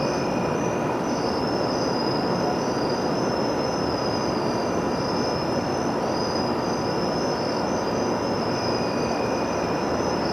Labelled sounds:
Spectacled Owl (Pulsatrix perspicillata)
- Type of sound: call